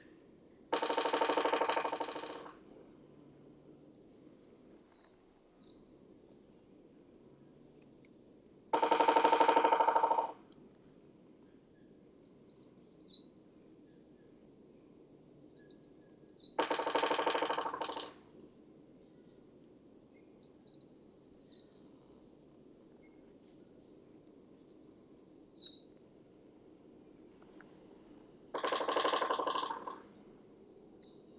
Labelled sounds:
Eurasian Three-toed Woodpecker (Picoides tridactylus)
- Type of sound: drumming